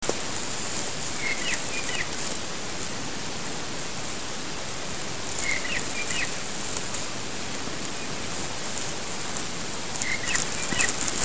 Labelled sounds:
Fork-tailed Drongo (Dicrurus adsimilis)
- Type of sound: call
- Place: Leeupan Guest Farm, Van Zylsrus, Northern Cape, South Africa
- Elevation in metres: 950
- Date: 2017-10-15 03:41
- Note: Recorded with mobile phone then gain increased using Audacity. Rustling noises (body movement) cut out. Habitat: dry savannah with acacia trees Behaviour: calling at night at 03:40, then heard again about 05:00-06:00. Weather: clear, waning crescent moon present, temperature about 15C